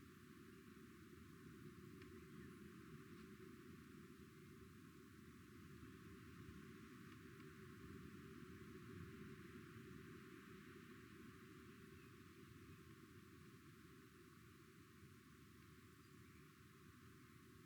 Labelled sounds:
Common Blackbird (Turdus merula)
- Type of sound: dawn song